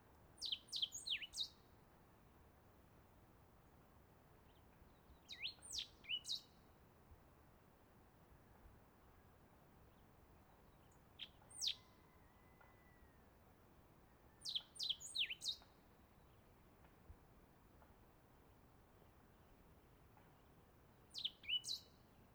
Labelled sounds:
Rusty Sparrow (Aimophila rufescens)
- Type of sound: song